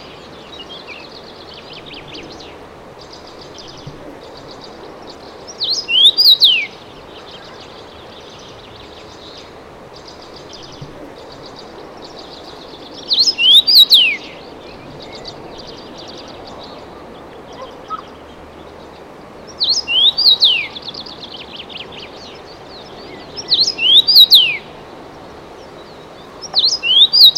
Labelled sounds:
Common Rosefinch (Carpodacus erythrinus)
- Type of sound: song